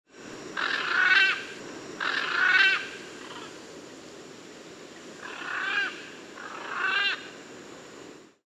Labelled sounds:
Blue-and-yellow Macaw (Ara ararauna)